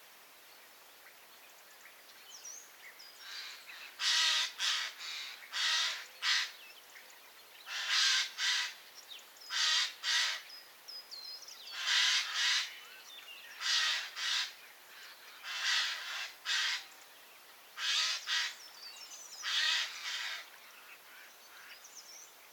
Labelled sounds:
Eurasian Jay (Garrulus glandarius)
- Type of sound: call